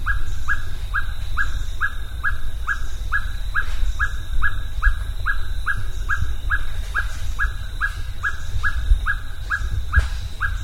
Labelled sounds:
Blackish Tapaculo (Scytalopus latrans)
- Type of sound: song